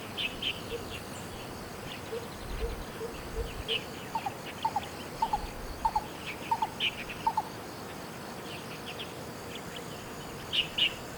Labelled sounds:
Lesser Coucal (Centropus bengalensis)
- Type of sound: song
- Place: Taiwan, Tainan City
- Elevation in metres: 40
- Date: 2019-03-25 08:34
- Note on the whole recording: Typical song. Edited: High pass 245Hz, 20db/decade; Amplify 30db. Olympus LS-14